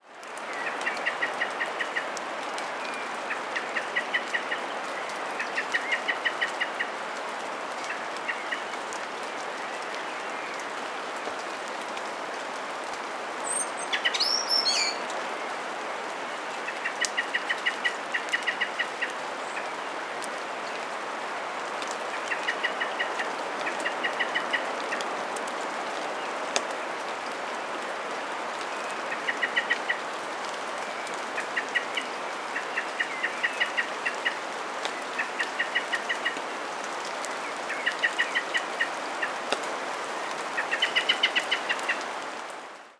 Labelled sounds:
Common Blackbird (Turdus merula)
- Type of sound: alarm call
- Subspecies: cabrerae
- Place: Levada da Ribeira da Janela, Madeira, Portugal
- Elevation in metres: 420
- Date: 2016-05-04 15:15